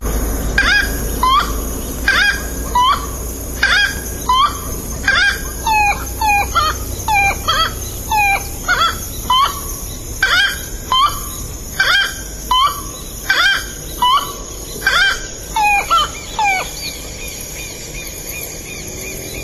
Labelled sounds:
Grey-cowled Wood Rail (Aramides cajaneus)
- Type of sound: song
- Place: Puente San Antonio, Uruguay
- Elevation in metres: 10
- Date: 2012-02-16 20:00